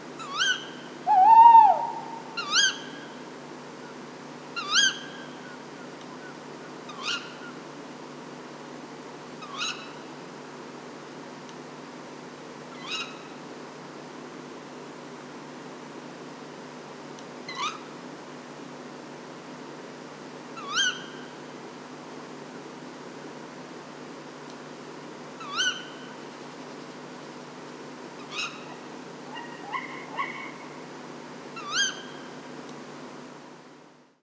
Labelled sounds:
Tawny Owl (Strix aluco)